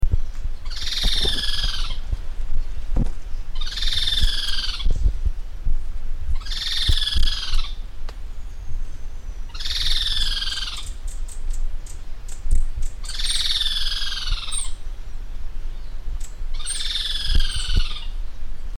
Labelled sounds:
Striped Treehunter (Thripadectes holostictus)
- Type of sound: song
- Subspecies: holostictus
- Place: Guacamayos Ridge, Napo, Ecuador
- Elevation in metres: 2000
- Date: 2007-02-11 7:10
- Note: After playback of its own call: XC 15068